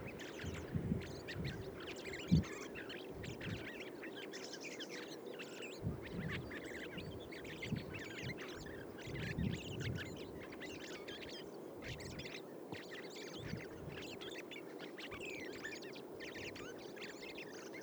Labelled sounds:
Fieldfare (Turdus pilaris)